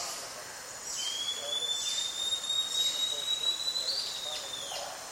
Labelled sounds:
Ocellated Antbird (Phaenostictus mcleannani)
- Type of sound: call, song
- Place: Chile, South of SiksaTingni, Honduras
- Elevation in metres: 150
- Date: 2017-05-16 07:00